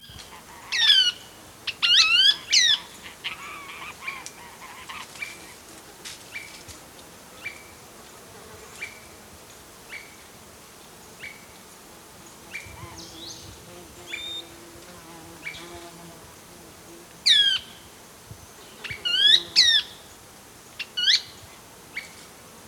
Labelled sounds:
White-lored Spinetail (Synallaxis albilora)
- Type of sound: song
- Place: Transpantaneira, Mato Grosso, Brazil
- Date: 2005-07-28 11:00
- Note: ID certainty 100%. (Archiv. tape 376 side B track 32 seq. B)